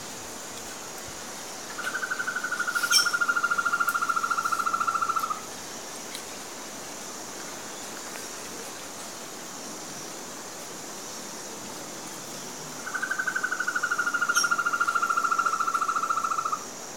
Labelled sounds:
Masked Antpitta (Hylopezus auricularis)
- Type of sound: song
- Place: Hamburgo, Riberalta, Beni, Bolivia
- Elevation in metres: 130
- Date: 2018-07-21 16:00